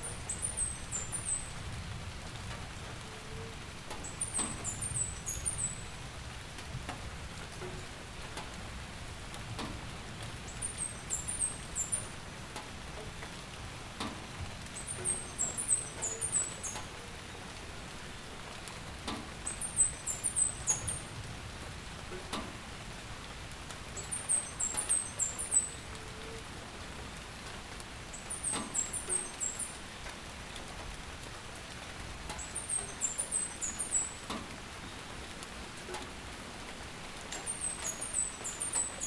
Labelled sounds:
Orange-billed Sparrow (Arremon aurantiirostris)
- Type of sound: song